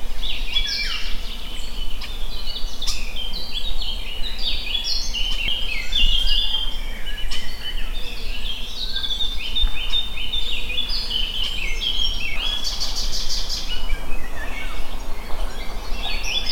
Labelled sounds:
Eurasian Golden Oriole (Oriolus oriolus)